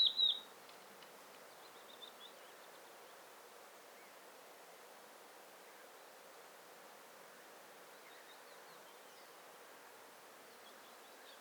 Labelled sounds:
Willow Warbler (Phylloscopus trochilus)
- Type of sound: song